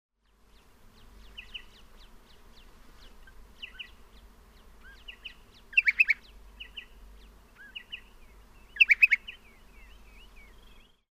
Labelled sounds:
Striated Pardalote (Pardalotus striatus)
- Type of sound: song
- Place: Old Calder Highway, Hattah, Victoria, Australia
- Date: 2023-10-19 16:00